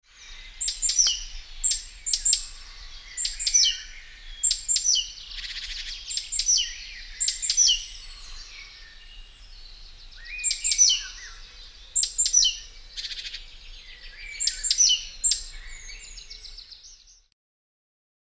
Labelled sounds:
Great Tit (Parus major)
- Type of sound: call
- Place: Gmina Dzierzgowo (near Choszczewka), mławski, mazowieckie, Poland
- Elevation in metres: 180
- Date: 2018-04-28 06:00